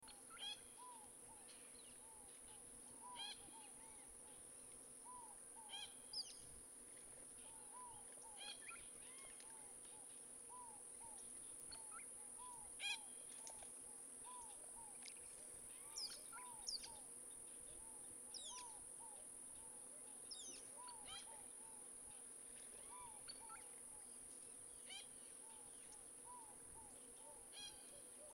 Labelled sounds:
Least Grebe (Tachybaptus dominicus)
- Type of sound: call
- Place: Rancho Tierra Colorada, Mexico
- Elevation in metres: 800
- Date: 2021-11-17 14:30